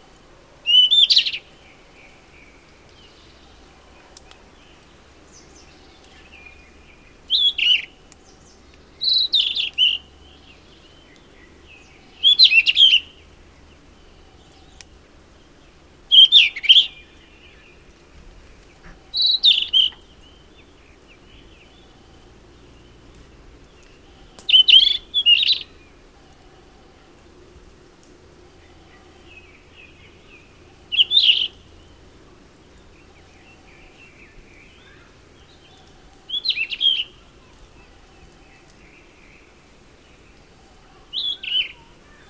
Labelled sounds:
Yellow-rumped Flycatcher (Ficedula zanthopygia)
- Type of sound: song